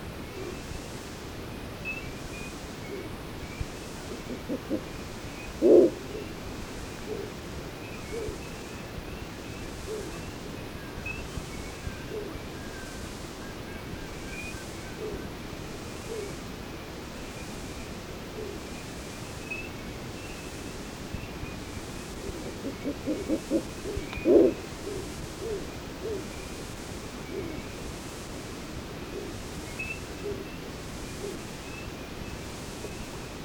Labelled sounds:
Rufous-banded Owl (Strix albitarsis)
- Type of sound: song